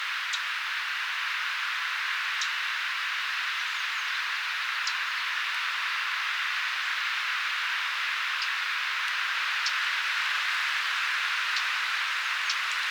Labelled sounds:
Dusky Warbler (Phylloscopus fuscatus)
- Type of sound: call
- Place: Baikal Ringing Station, Tankhoy, Irkutsk, Russian Federation
- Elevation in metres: 440
- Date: 2018-05-19 05:44